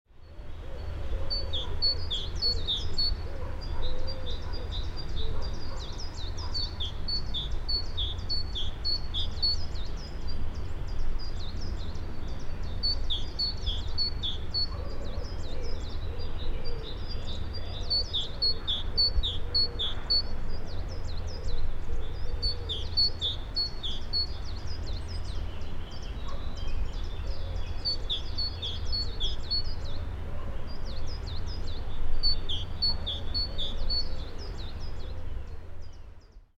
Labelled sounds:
Great Tit (Parus major)
- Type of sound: song
- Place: domaine de Coudrée, Guidou, Sciez (74), France
- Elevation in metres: 380
- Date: 2013-02-18